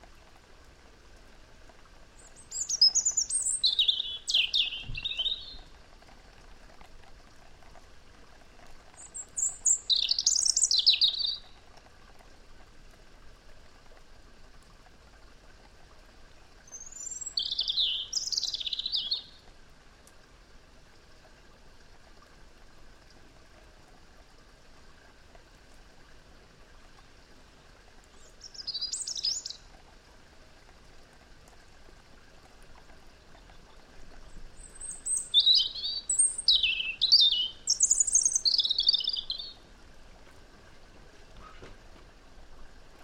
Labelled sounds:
European Robin (Erithacus rubecula)
- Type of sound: song
- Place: F44 - LA-CHAPELLE-SUR-ERDRE, center, France
- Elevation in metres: 30
- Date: 2016-01-03 08:00
- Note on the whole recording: wildtronics, under rain condition